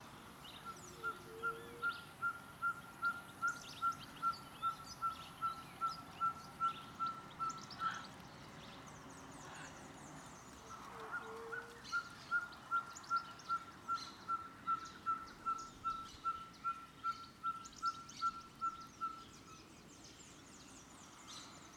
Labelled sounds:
Ferruginous Pygmy Owl (Glaucidium brasilianum)
- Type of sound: call
- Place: Cerro Lodge, Tarcoles, Puntarenas, Costa Rica
- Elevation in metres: 70
- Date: 2018-03-10 06:00